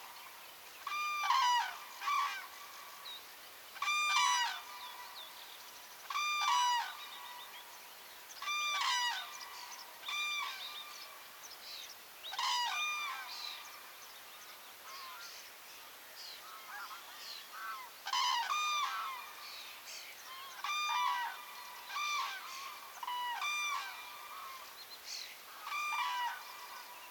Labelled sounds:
Common Crane (Grus grus)